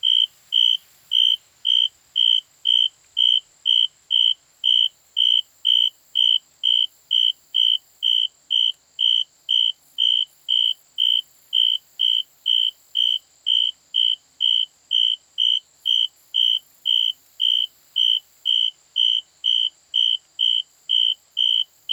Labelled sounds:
Oecanthus euryelytra
- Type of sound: calling song